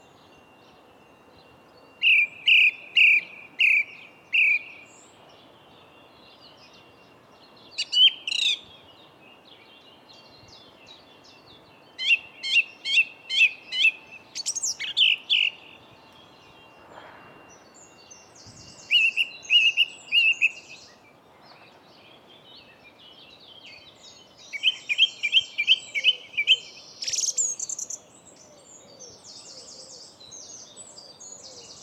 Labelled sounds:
Song Thrush (Turdus philomelos)
- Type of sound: song
- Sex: male
- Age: adult
- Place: Arrondissement de Poitiers (near Poitiers), Vienne, Nouvelle-Aquitaine, France
- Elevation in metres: 80
- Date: 2021-04-23 09:30
- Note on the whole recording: River bank